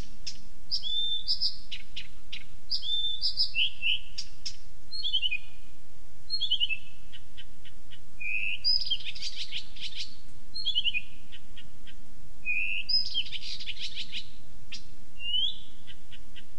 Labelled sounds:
Blyth's Reed Warbler (Acrocephalus dumetorum)
- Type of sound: song